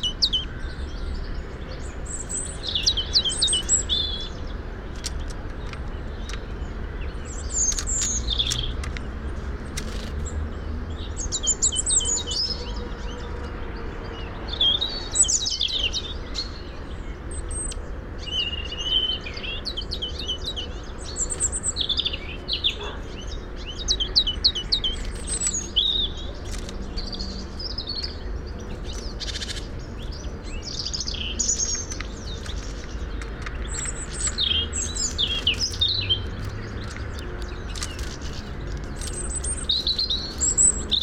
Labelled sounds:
European Robin (Erithacus rubecula)
- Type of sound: song